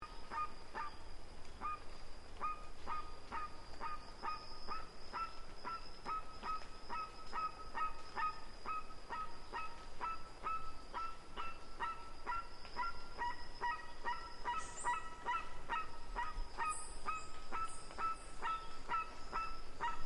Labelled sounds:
Crested Guan (Penelope purpurascens)
- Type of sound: call
- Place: Yellow House trail, Mindo, Pichincha, Ecuador
- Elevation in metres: 1400
- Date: 2011-04-16 09:16
- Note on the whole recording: slowly amplifying call given over the course of several minutes. Bird was in plain view but 40-50m distant in a treetop